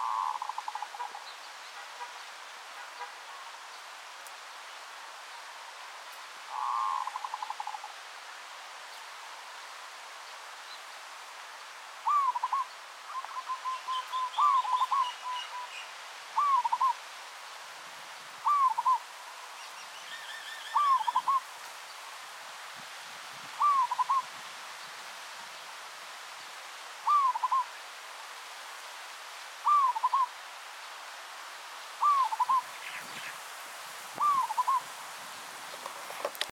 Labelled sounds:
Zebra Dove (Geopelia striata)